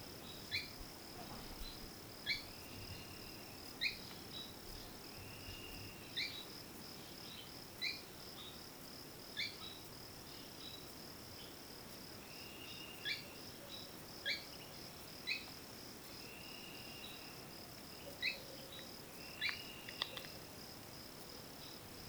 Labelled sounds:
Kaempfer's Tody-Tyrant (Hemitriccus kaempferi)
- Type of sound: song